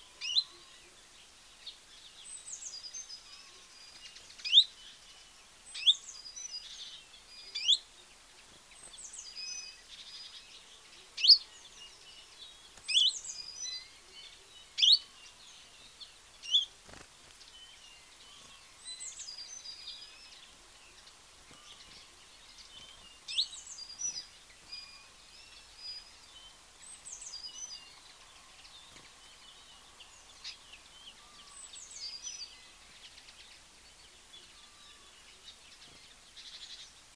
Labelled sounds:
Common Chiffchaff (Phylloscopus collybita)
- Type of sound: call